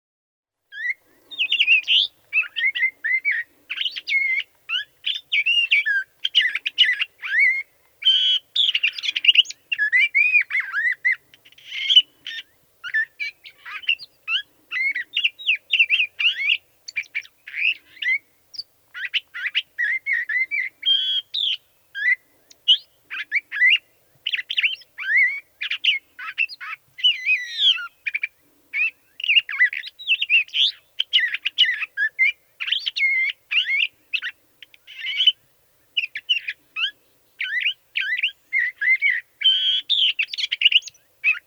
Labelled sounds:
LeConte's Thrasher (Toxostoma lecontei)
- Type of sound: song
- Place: Clark's Dry Lake, Borrego Springs, San Diego County, California, United States
- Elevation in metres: 180
- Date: 2013-03-22 08:53